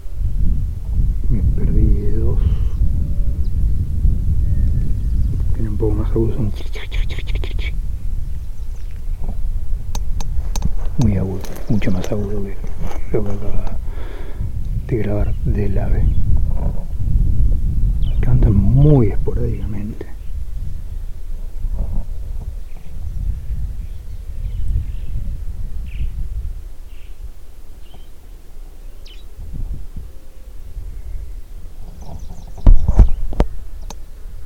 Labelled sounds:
Greater Yellow Finch (Sicalis auriventris)
- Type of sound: song